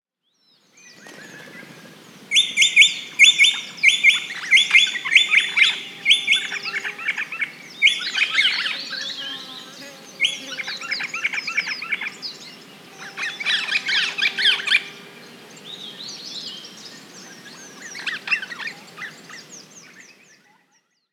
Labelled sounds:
Australian Ringneck (Barnardius zonarius)
- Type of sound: call
- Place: Gluepot, South Australia, Australia
- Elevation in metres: 70
- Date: 2016-08-31 08:00